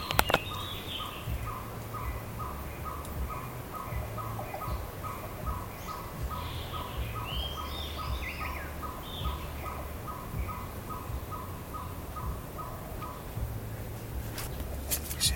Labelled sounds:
Javan Owlet (Glaucidium castanopterum)
- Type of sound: call
- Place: Kondang merak, South Malang, East Java, Indonesia
- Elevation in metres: 2
- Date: 2016-08-31 11:00